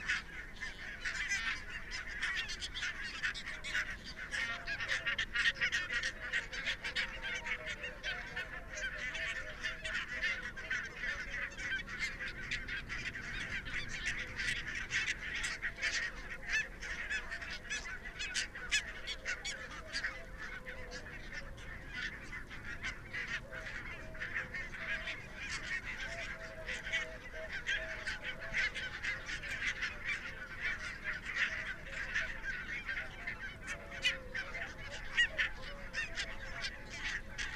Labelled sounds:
Barnacle Goose (Branta leucopsis)